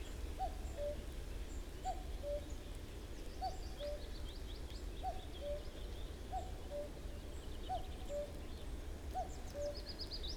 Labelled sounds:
Common Cuckoo (Cuculus canorus)
- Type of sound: song